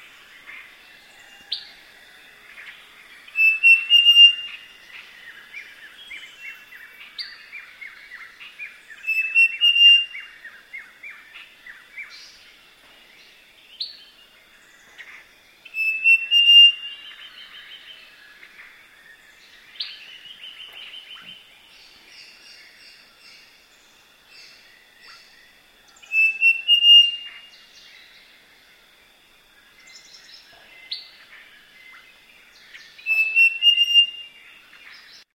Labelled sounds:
Scaly-breasted Illadopsis (Illadopsis albipectus)
- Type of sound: song